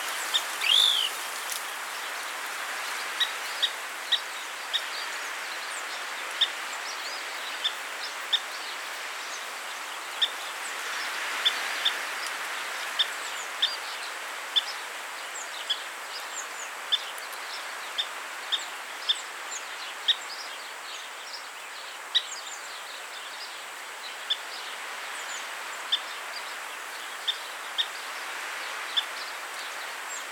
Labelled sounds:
Couch's Kingbird (Tyrannus couchii)
- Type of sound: call